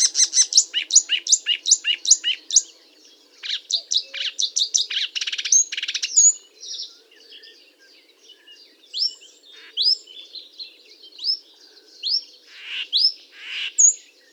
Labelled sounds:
Marsh Warbler (Acrocephalus palustris)
- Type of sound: song